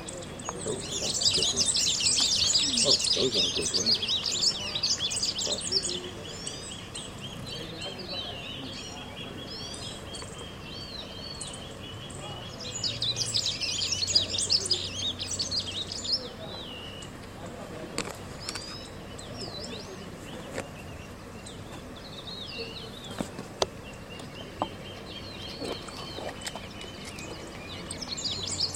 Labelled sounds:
Chestnut-crowned Sparrow-Weaver (Plocepasser superciliosus)